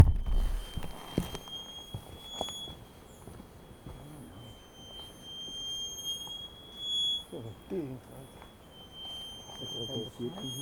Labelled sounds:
Black-and-gold Cotinga (Lipaugus ater)
- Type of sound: song
- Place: Pico da Caledônia, Nova Friburgo, RJ, Brazil
- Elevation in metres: 1800
- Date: 2019-11-04 10:00